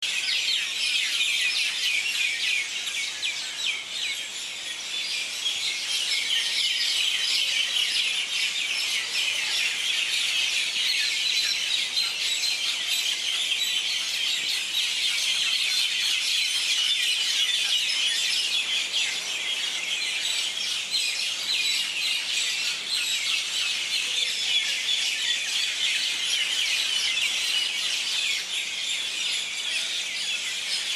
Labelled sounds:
Common Myna (Acridotheres tristis)
- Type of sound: song
- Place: Baie Beau Vallon, Mahe, Seychelles
- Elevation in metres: 5
- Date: 2012-04-21
- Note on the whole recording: Very large flock of Mynas roosting in trees, after sunset. 50m from the beach in Hotel garden area